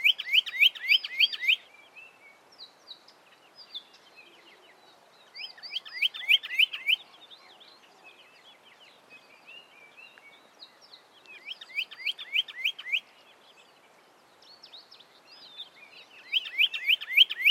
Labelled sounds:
Grey Tit (Melaniparus afer)
- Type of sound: song